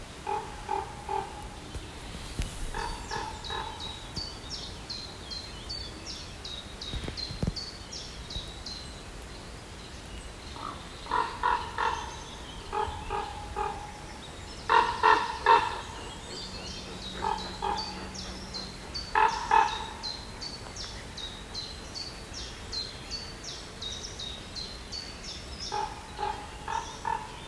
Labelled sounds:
Northern Raven (Corvus corax)
- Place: Cilgwyn, Lllangadog, Wales, United Kingdom
- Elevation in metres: 77
- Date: 2022-07-05 10:00